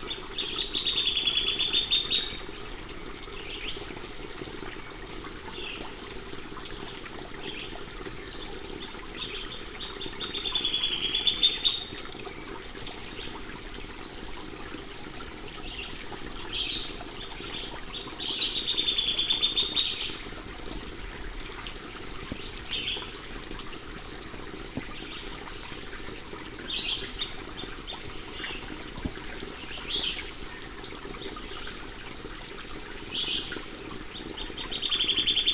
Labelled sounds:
Lesser Woodcreeper (Xiphorhynchus fuscus)
- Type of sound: song